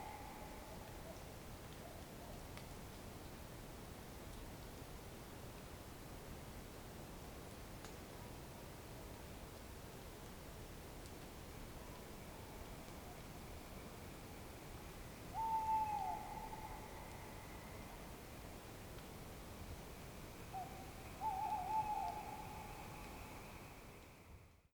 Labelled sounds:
Tawny Owl (Strix aluco)
- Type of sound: song